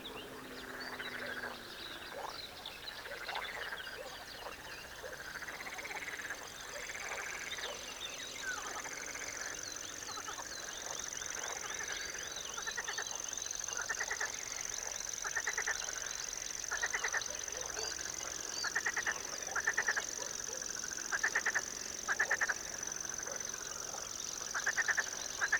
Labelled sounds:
Common Grasshopper Warbler (Locustella naevia)
- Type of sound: song